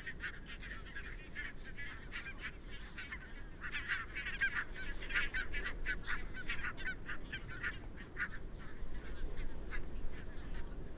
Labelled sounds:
Barnacle Goose (Branta leucopsis)